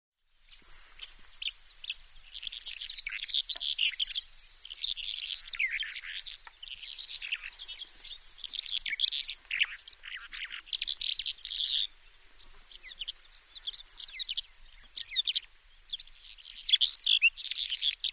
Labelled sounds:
Bimaculated Lark (Melanocorypha bimaculata)
- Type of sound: song
- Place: Almaty region, Kazakhstan
- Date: 2023-05-26 12:15